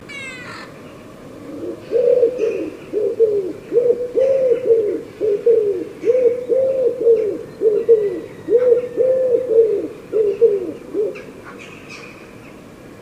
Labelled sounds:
Common Wood Pigeon (Columba palumbus)
- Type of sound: song
- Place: Driel, Overbetuwe, Gelderland, Netherlands
- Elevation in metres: 10
- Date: 2017-09-03 06:45